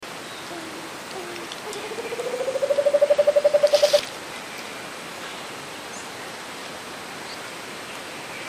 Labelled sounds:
Rufous-capped Motmot (Baryphthengus ruficapillus)
- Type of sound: song
- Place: Viçosa, Minas Gerais, Brazil
- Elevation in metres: 800
- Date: 2012-10-12 08:00